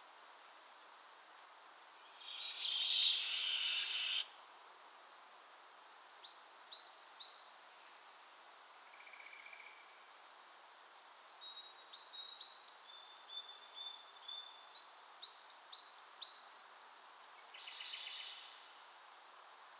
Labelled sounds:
Radde's Warbler (Phylloscopus schwarzi)
- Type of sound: song